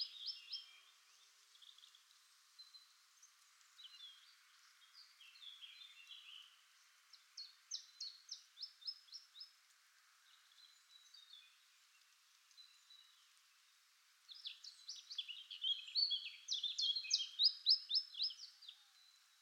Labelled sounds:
Iberian Chiffchaff (Phylloscopus ibericus)